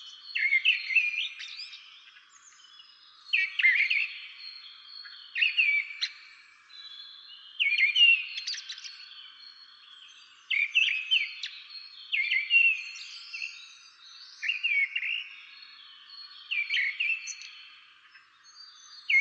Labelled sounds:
Mistle Thrush (Turdus viscivorus)